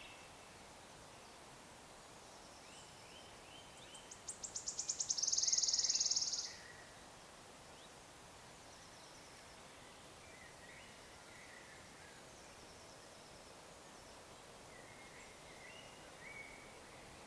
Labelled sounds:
Wood Warbler (Phylloscopus sibilatrix)
- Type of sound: song